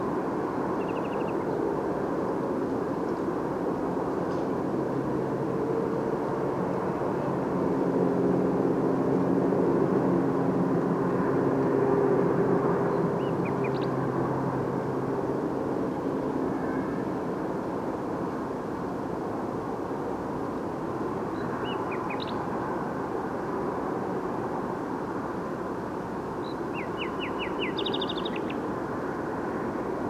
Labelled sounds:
Common Nightingale (Luscinia megarhynchos)
- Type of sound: nocturnal flight call, song
- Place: Savigny-sur-Orge, Essonne, Île-de-France, France
- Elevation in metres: 50
- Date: 2020-04-24 02:20
- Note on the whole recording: Chantant en vol pendant la migration nocturne. 5 phrases de chant. Je suis sûr que c'était un migrateur actif (en vol) parce que tout d'abord cette espèce n'est pas présente ici près de ma maison, et deuxièmement j'ai enregistré avec ma parabole stéréo et le mouvement de l'oiseau est facile à comprendre (il suffit d'écouter la première phrase de chant à 0:00 et ensuite la dernière à 0:43, et on "visualisera" le déplacement grâce à la stéréo). En vol vert le nord ou nord-est. Singing in flight during night migration. 5 song sentences. I'm sure it was a migratory bird because, first this species isn't present here near my house, second I have a stereo parabola and the movment of the bird is easy to understand (just hear the first at 0:00 and then the last sentence at 0:43, you'll "see" the deplacment). North or north-east direction